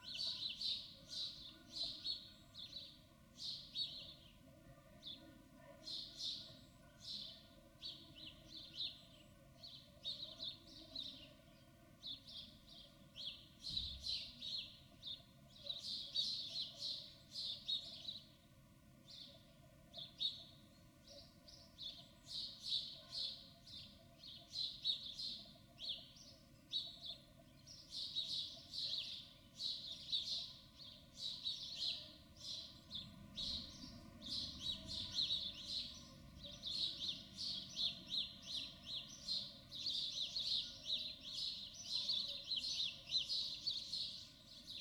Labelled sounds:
House Sparrow (Passer domesticus)